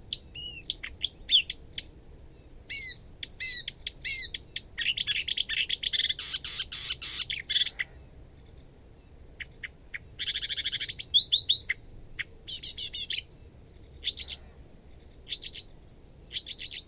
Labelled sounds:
Marsh Warbler (Acrocephalus palustris)
- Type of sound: song